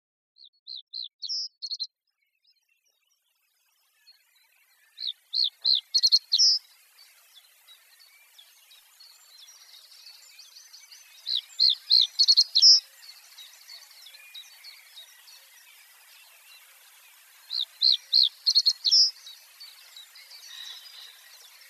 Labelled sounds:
Common Reed Bunting (Emberiza schoeniclus)
- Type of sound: call, song
- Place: Laarne, East Flanders, Flemish Region, Belgium
- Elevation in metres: 10
- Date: 2008-05-30 15:00